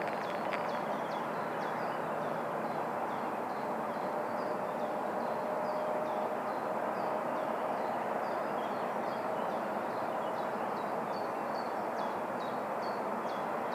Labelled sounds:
Eurasian Blackcap (Sylvia atricapilla)
- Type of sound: song